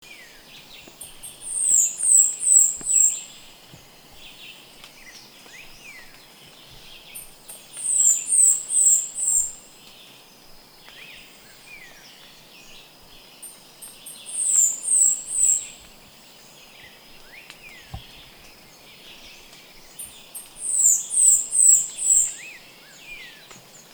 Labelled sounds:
Pectoral Sparrow (Arremon taciturnus)
- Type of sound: song
- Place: Alagoinhas, Bahia, Brazil
- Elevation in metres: 150
- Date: 2014-03-21 06:00
- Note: FCF0766 - Fonoteca Casa da Floresta